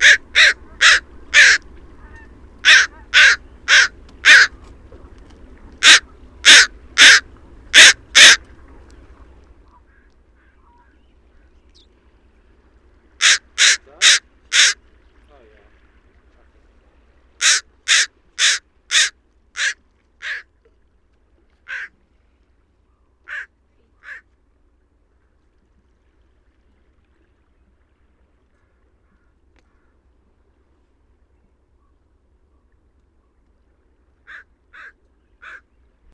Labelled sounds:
American Crow (Corvus brachyrhynchos)
- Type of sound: call